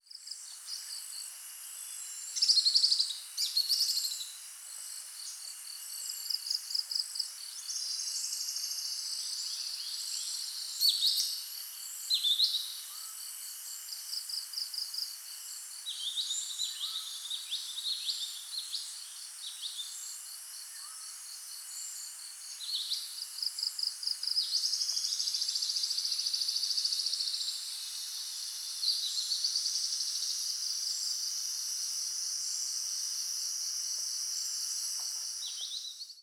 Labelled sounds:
Violet Cuckoo (Chrysococcyx xanthorhynchus)
- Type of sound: call, subsong
- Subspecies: xanthorhynchus
- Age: adult
- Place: San Khala Kiri national park, Thailand
- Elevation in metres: 100
- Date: 2023-05-21 08:30